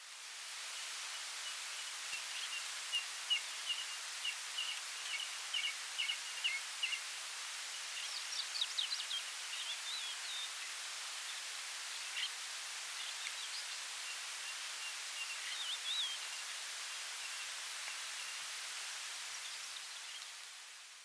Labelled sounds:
Eastern Yellow-billed Hornbill (Tockus flavirostris)
- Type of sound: call
- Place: Qori Jabley area, Woqooyi Galbeed, Somaliland, Somalia
- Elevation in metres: 1100
- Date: 2014-04-04 12:30
- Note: Two fairly distant birds (pair?) calling. Also probably Thekla Lark in background. Coordinates approximate